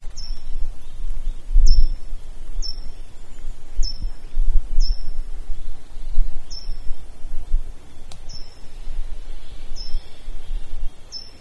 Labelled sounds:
Short-toed Treecreeper (Certhia brachydactyla)
- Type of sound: call
- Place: Cérilly, Allier, Auvergne-Rhône-Alpes, France
- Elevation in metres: 340
- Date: 2016-12-23 11:00